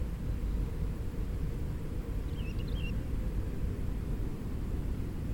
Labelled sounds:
Woodlark (Lullula arborea)
- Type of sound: nocturnal flight call
- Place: Wolfenbüttel, Niedersachsen, Germany
- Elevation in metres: 90
- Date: 2021-09-26 06:17